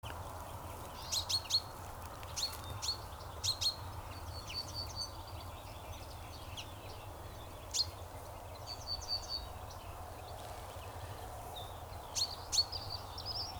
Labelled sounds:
Common Chaffinch (Fringilla coelebs)
- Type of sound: call
- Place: Sharlyksky District, Orenburgskaya oblast, Russian Federation
- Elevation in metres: 170
- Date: 2014-04-27 05:30